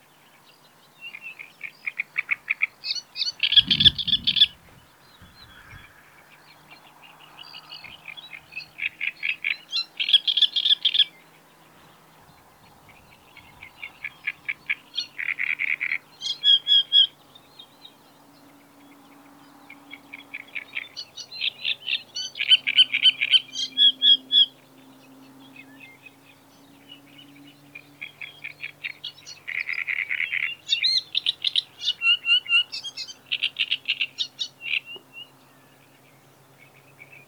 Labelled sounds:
Great Reed Warbler (Acrocephalus arundinaceus)
- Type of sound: song